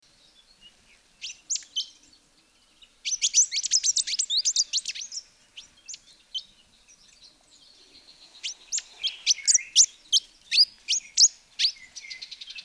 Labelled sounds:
Pin-tailed Whydah (Vidua macroura)
- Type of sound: song
- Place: Harenna Forest, Ethiopia
- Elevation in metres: 2100
- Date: 2015-01-03 09:00
- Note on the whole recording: natural vocalization; song from a male bird, mostly in a circular flight display not far above a small clearing in secondary forest, but with some songs given while perched as well